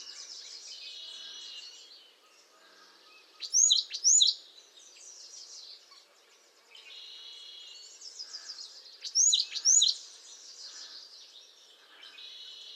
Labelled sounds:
Bewick's Wren (Thryomanes bewickii)
- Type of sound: song